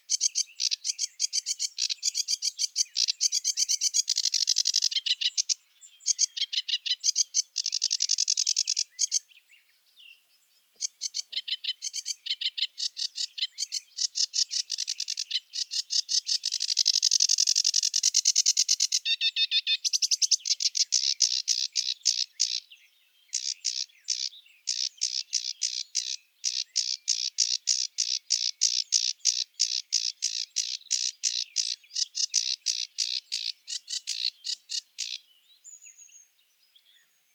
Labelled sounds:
Sedge Warbler (Acrocephalus schoenobaenus)
- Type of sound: song